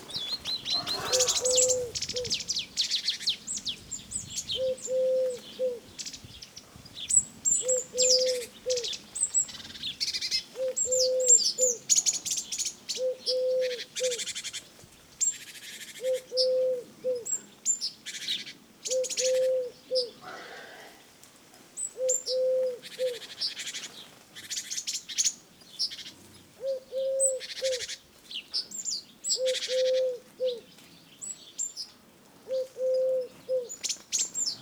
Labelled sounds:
Eurasian Collared Dove (Streptopelia decaocto)